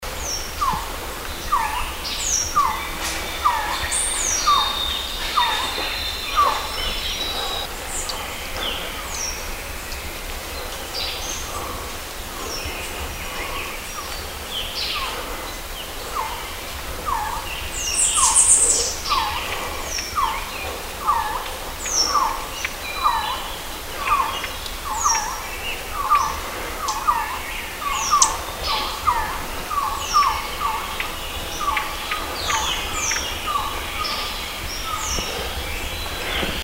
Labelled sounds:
Resplendent Quetzal (Pharomachrus mocinno)
- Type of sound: song
- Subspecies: mocinno
- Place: Finca Las Nubes, forest above the coffee plantation, Guatemala
- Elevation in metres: 1900
- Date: 2013-03-06 06:00
- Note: Two distant birds, a male seen soon after crossing into some pines in mixed pine-oak forest